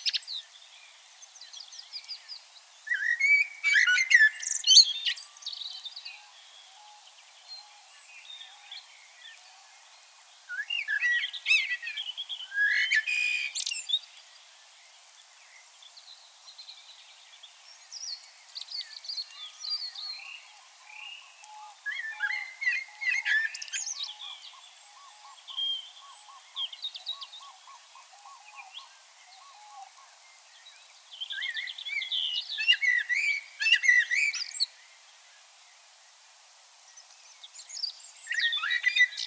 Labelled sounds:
Common Blackbird (Turdus merula)